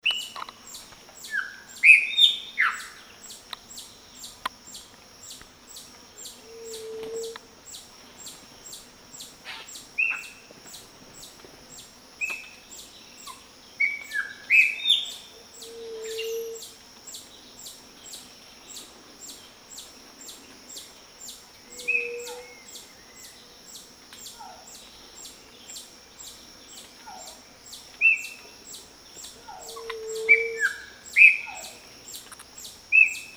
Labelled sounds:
Chopi Blackbird (Gnorimopsar chopi)
- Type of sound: canto
- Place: Área 8 - Consultoria Terracal, Guadalupe-PI, Piauí, Brazil
- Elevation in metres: 140
- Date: 2015-03-21 06:00
- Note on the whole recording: remarks:12 indivíduos; habitat:Cerrado/Caatinga; recorder:Sony PCM-M10; microphone:Não; volume setting:6.; weather:Nublado